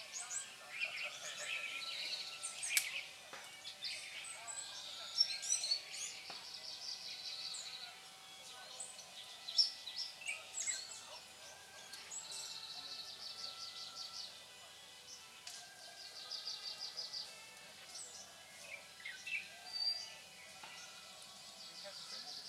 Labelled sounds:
Asian Brown Flycatcher (Muscicapa dauurica)
- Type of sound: subsong